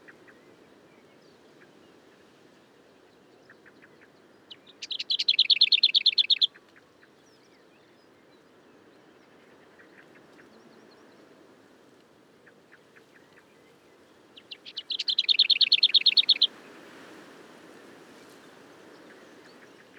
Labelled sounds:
Lesser Whitethroat (Curruca curruca)
- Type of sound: song